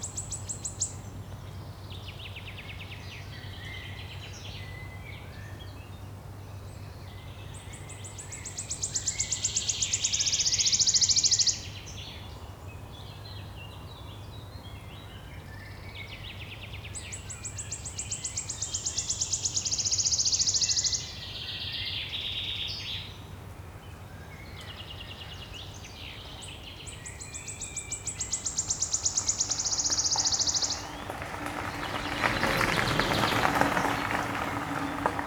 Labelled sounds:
Wood Warbler (Phylloscopus sibilatrix)
- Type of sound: song